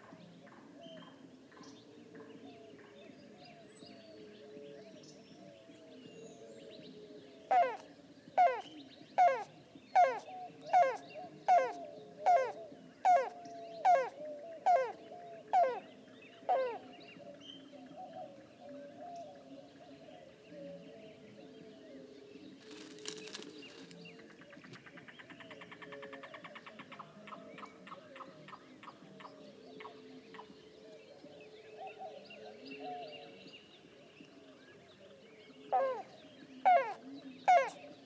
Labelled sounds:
Yellow-billed Cuckoo (Coccyzus americanus)
- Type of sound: song